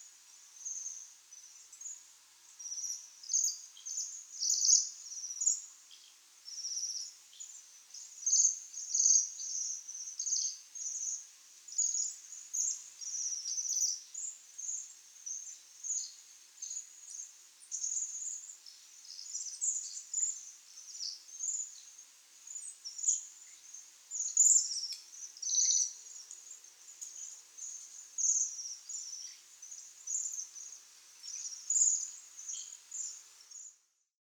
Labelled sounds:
Bohemian Waxwing (Bombycilla garrulus)
- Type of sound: song